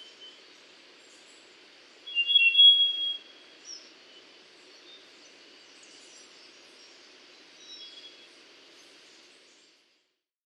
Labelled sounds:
Black-faced Solitaire (Myadestes melanops)
- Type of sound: song